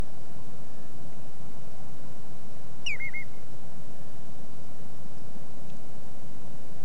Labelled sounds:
Common Redshank (Tringa totanus)
- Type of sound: nocturnal flight call
- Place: Derrynafinnia, County Cork, Ireland
- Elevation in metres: 0
- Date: 2021-07-20 00:00